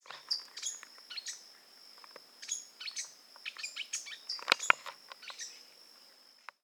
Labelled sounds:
Moheli Brush Warbler (Nesillas mariae)
- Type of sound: call
- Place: Fomboni, Mwali, Comoros
- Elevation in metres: 460
- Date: 2012-11-11 11:00